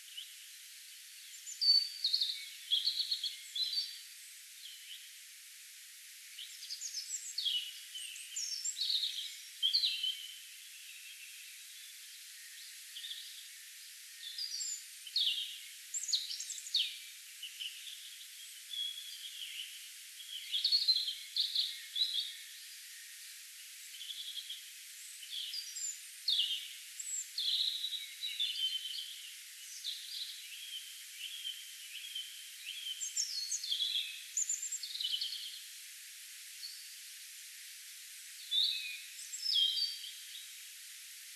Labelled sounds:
European Robin (Erithacus rubecula)
- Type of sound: song